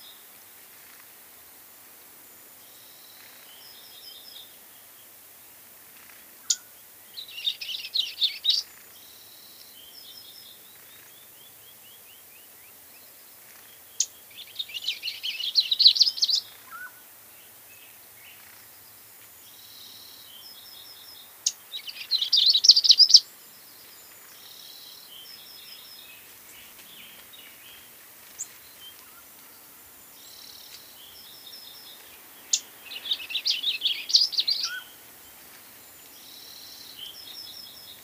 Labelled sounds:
Black-throated Grey Warbler (Setophaga nigrescens)